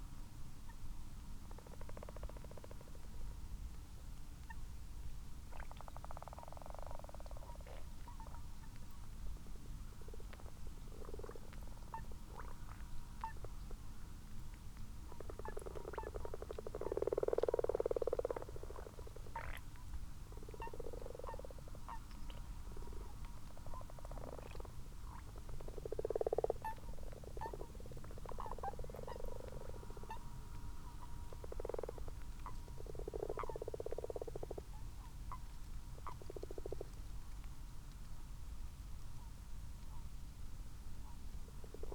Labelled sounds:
Common Frog (Rana temporaria)
- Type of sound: advertisement call